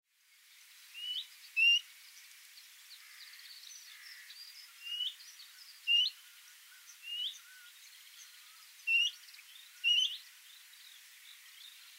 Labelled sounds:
Willow Warbler (Phylloscopus trochilus)
- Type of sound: call, song
- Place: Netherlands Buytenpark west, Zoetermeer, ZH, Netherlands
- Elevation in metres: -5
- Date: 2013-06-11 05:50